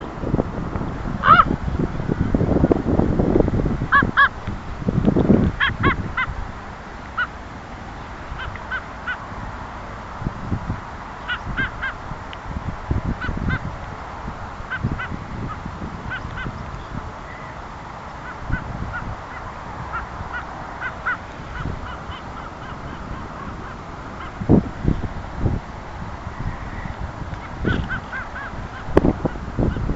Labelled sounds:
Northern Raven (Corvus corax)
- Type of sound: flight call
- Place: Abashevo, Russian Federation
- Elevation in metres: 150
- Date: 2011-09-14